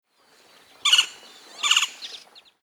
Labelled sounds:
Golden-fronted Woodpecker (Melanerpes aurifrons)
- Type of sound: call
- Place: Three Rivers, Live Oak County, Texas, United States
- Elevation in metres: 60
- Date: 2014-04-25 11:44
- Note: Male calling from a low perch